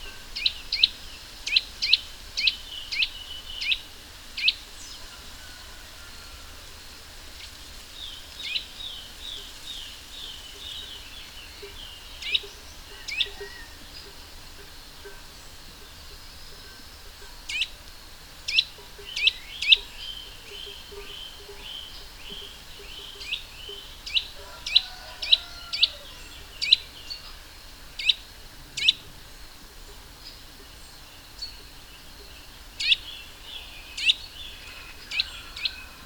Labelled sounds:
Eurasian Nuthatch (Sitta europaea)
- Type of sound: song
- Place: Ordizan, Hautes-Pyrénées, Languedoc-Roussillon Midi-Pyrénées, France
- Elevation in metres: 500
- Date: 2016-06-15 07:30